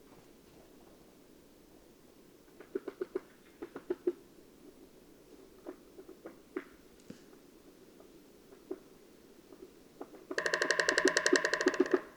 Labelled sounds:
Eurasian Three-toed Woodpecker (Picoides tridactylus)
- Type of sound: drumming